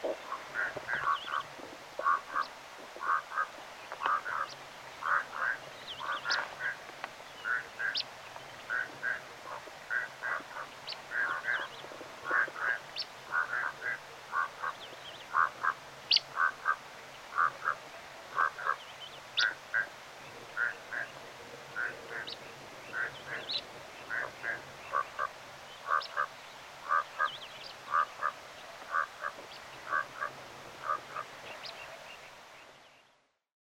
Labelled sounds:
Karoo Korhaan (Eupodotis vigorsii)
- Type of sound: song